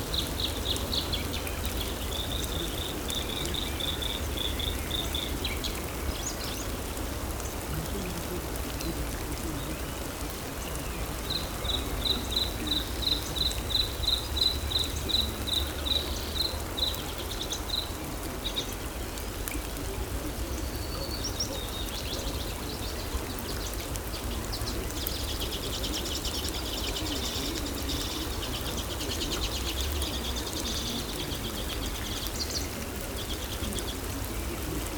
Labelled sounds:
Bluethroat (Luscinia svecica)
- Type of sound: song